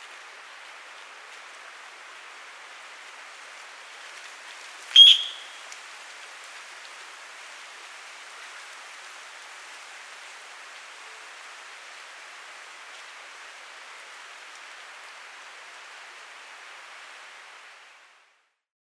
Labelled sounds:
Giant Cowbird (Molothrus oryzivorus)
- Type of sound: call